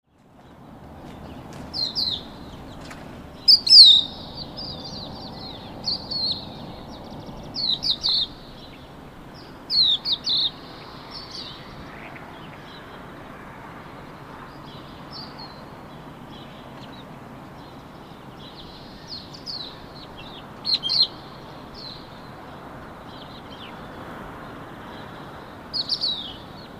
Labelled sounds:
Crested Lark (Galerida cristata)
- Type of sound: call, song
- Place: Schönau, Mannheim, Germany
- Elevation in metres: 97
- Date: 2010-04-05 06:40
- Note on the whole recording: males of two pairs on territorial border, calling and fighting. females close by keeping silent. 1 male hopping around femal in courtship/display in between, also keeping quiet